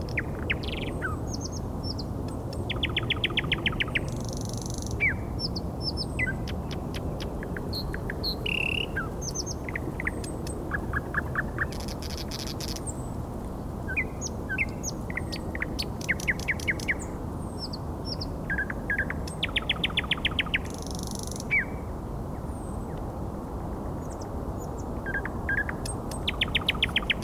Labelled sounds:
Thrush Nightingale (Luscinia luscinia)
- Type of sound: song